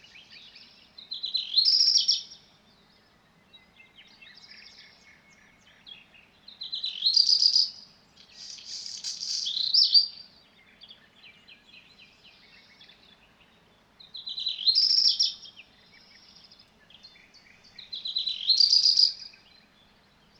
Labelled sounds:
Black Redstart (Phoenicurus ochruros)
- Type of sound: song